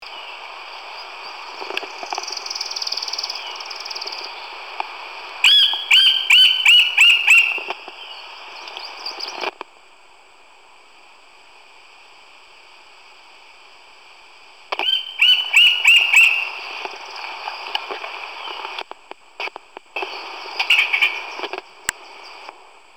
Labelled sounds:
Bay Woodpecker (Blythipicus pyrrhotis)
- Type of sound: call
- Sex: female
- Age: adult
- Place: Lay Shi, Hkamti, Sagaing Region, Myanmar
- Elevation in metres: 900
- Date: 2012-03-11 07:30